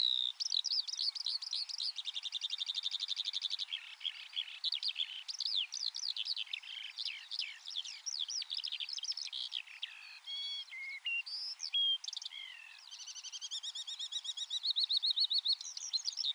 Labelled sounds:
Eurasian Skylark (Alauda arvensis)
- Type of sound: song